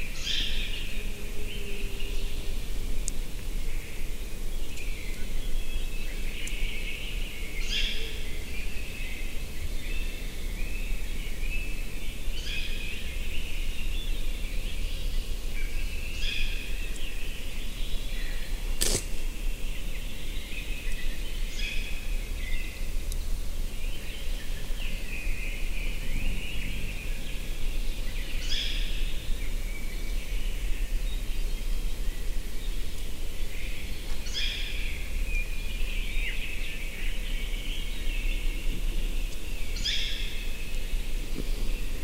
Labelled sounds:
Ural Owl (Strix uralensis)
- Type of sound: begging call